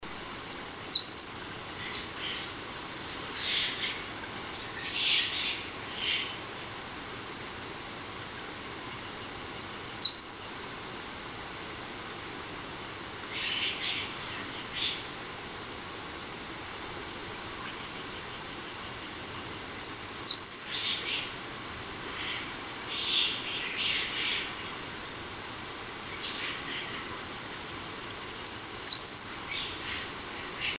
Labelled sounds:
Scaly-breasted Cupwing (Pnoepyga albiventer)
- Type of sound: song
- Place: Bhulkan, Chamoli, Uttarakhand, India
- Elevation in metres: 2900
- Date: 2015-04-12 09:30